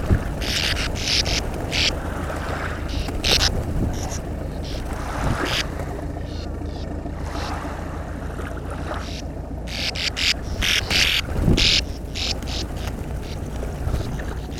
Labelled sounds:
Sand Martin (Riparia riparia)